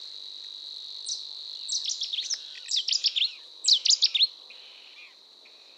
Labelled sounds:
Cetti's Warbler (Cettia cetti)
- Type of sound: song
- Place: Saint-Vigor-d'Ymonville, Seine-Maritime, Normandie, France
- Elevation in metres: 0
- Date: 2022-04-28 19:56